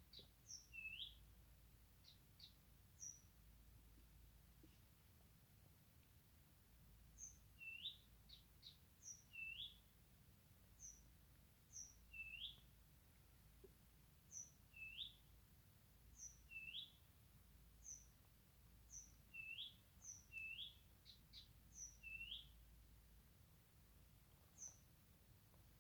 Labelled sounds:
Blyth's Reed Warbler (Acrocephalus dumetorum)
- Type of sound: song